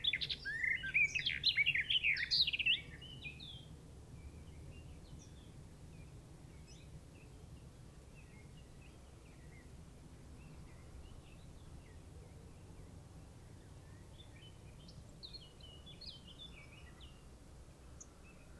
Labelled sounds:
Garden Warbler (Sylvia borin)
- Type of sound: song